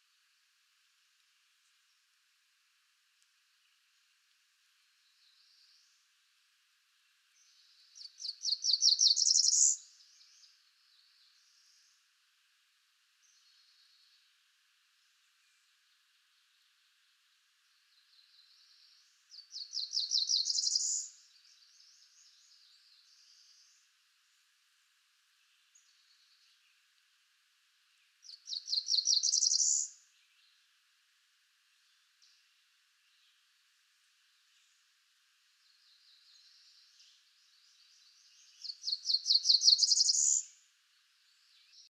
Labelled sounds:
Cerulean Warbler (Setophaga cerulea)
- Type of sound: song